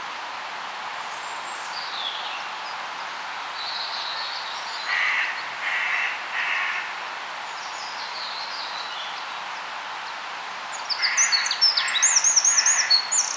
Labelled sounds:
Eurasian Wren (Troglodytes troglodytes)
- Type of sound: song